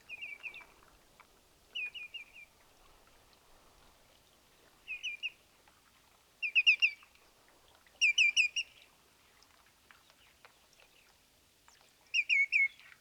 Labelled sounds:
Common Greenshank (Tringa nebularia)
- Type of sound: call, flight call
- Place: 碧海金沙, Fengxian, Shanghai, Shanghai, China
- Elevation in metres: 0
- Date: 2023-11-18 8:41